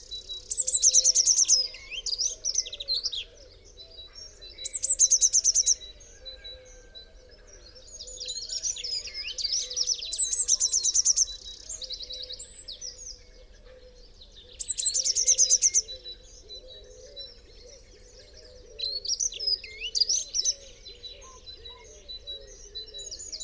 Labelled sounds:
Eurasian Blue Tit (Cyanistes caeruleus)
- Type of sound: call